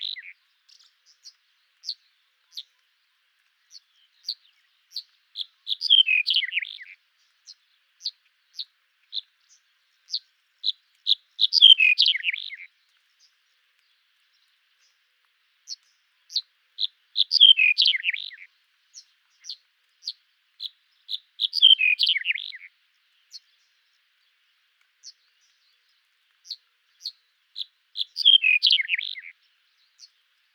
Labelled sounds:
Black-headed Bunting (Emberiza melanocephala)